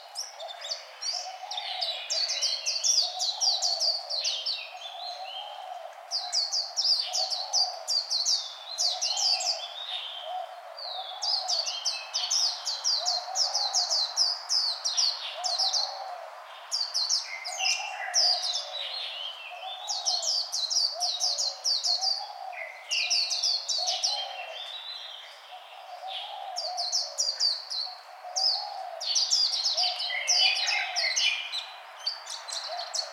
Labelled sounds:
Swinhoe's White-eye (Zosterops simplex)
- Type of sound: dawn song